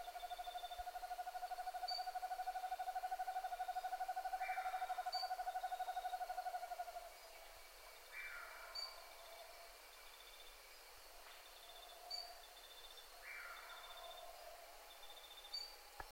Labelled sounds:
Black-capped Screech Owl (Megascops atricapilla)
- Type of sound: song